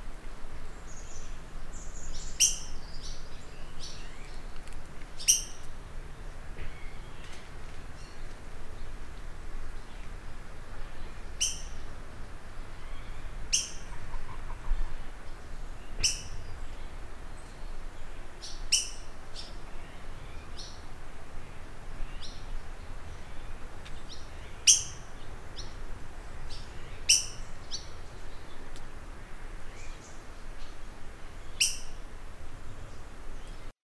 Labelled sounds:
Black-headed Grosbeak (Pheucticus melanocephalus)
- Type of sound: call